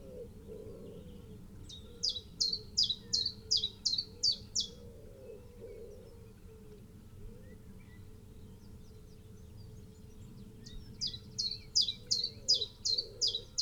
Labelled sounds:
Common Chiffchaff (Phylloscopus collybita)
- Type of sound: song
- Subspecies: collybita
- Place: Ryedale District (near West Lutton), North Yorkshire, England, United Kingdom
- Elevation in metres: 100
- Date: 2019-04-14 05:41
- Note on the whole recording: Chiffchaff song ... not filtered ... lavalier mics clipped to bush ... background noise ... taken from extended recording